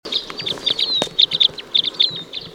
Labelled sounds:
Red Crossbill (Loxia curvirostra)
- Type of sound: begging call, flight call
- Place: Goillspidh, Highland, Scotland, United Kingdom
- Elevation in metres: 10
- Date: 2022-04-01 06:39
- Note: A flock of six birds, with one juvenile giving begging calls, N6 and N4 flight calls